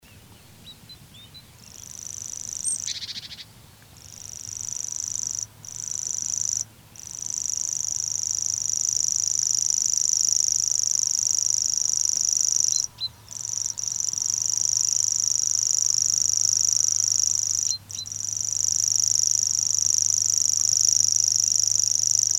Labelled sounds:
Common Grasshopper Warbler (Locustella naevia)
- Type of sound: song
- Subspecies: naevia
- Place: Denmark Magisterkogen, Denmark
- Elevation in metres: 0
- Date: 2012-05-03 08:00